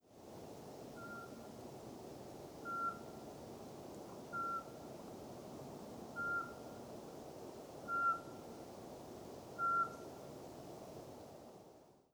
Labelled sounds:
Eurasian Pygmy Owl (Glaucidium passerinum)
- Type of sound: song
- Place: Vindeln, Vindeln Municipality, Västerbottens län, Sweden
- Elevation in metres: 170
- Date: 2019-02-28 18:00